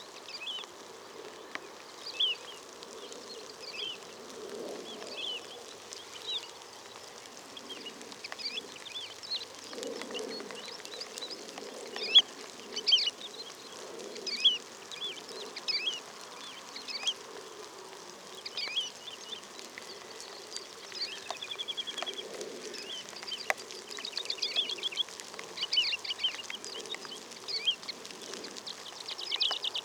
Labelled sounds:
Woodlark (Lullula arborea)
- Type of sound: alarm call
- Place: Moisson, Yvelines, Île-de-France, France
- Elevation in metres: 30
- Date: 2020-03-14 07:30